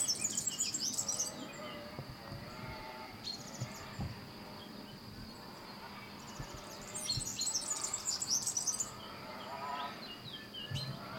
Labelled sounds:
European Serin (Serinus serinus)
- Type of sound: song